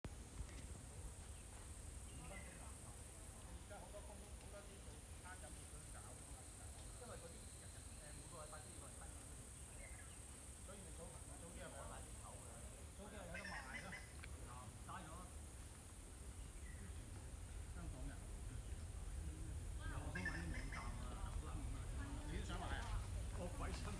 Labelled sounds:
Grey Treepie (Dendrocitta formosae)
- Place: Hong Kong, Tsuen Wan District, New Territories, China
- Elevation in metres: 220
- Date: 2021-05-09 14:30
- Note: unfamiliar sound